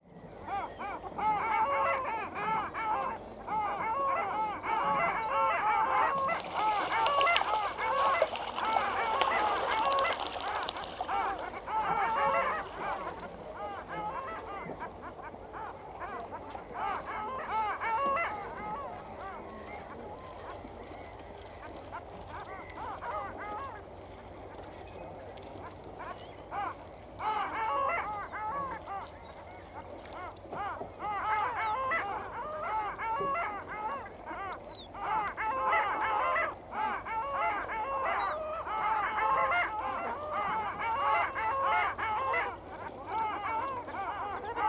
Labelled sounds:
Long-tailed Duck (Clangula hyemalis)
- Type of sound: song
- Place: Hel, Powiat pucki, Pomorskie, Poland
- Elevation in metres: 0
- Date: 2023-03-19 15:40